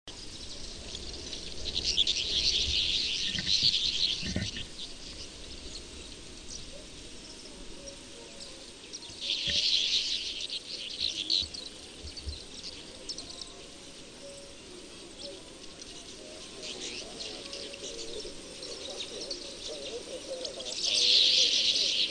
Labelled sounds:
Preuss's Cliff Swallow (Petrochelidon preussi)
- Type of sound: call
- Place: coastal plains between Elmina and Komenda, Ghana
- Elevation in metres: 7
- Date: 2016-01-14 18:13
- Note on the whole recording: Flock of 125 individuals, circling high above, before coming in to roost. Mic handling noise and radio in bg